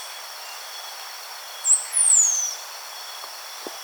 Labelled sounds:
Purplish-mantled Tanager (Iridosornis porphyrocephalus)
- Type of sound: song
- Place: Las Tangaras, Choco, Colombia
- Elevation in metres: 1700
- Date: 2020-02-11 08:30